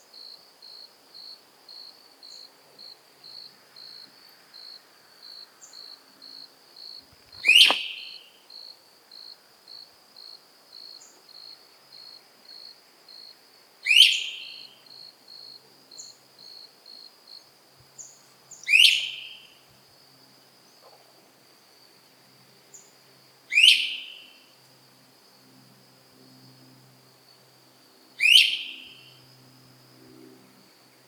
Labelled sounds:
Great Crested Flycatcher (Myiarchus crinitus)
- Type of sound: call